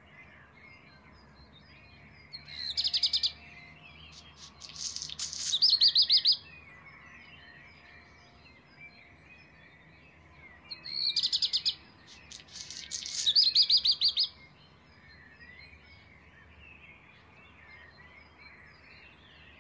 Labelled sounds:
Black Redstart (Phoenicurus ochruros)
- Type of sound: song